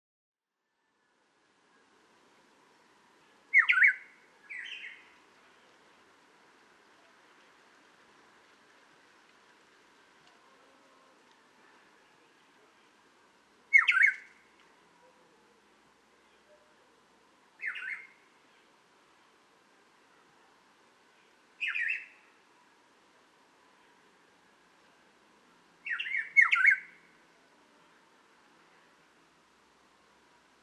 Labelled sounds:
Ethiopian Oriole (Oriolus monacha)